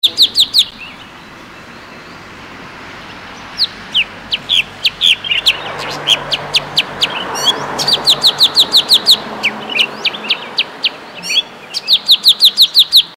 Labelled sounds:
Golden-fronted Leafbird (Chloropsis aurifrons)
- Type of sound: song
- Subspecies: incompta
- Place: Kaeng Krachan National Park Head Quarters, Phetchaburi, Thailand
- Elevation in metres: 100
- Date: 2012-01-26
- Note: Singing from a tree above us in the parking lot